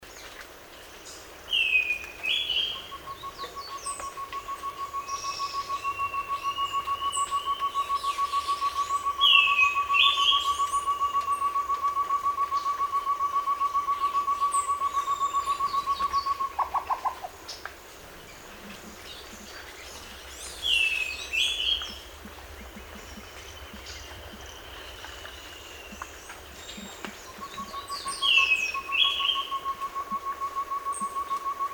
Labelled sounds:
Short-tailed Antthrush (Chamaeza campanisona)
- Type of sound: song
- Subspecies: campanisona
- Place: Parque do Zizo, Sao Paulo state, Brazil
- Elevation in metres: 650
- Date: 2006-11-08 14:46
- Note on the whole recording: Humid forest with bamboo. Note variety of different endings to song